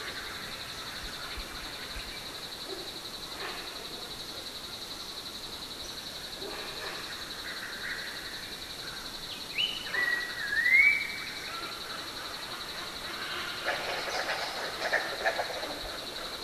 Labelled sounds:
Tanzanian Illadopsis (Illadopsis distans)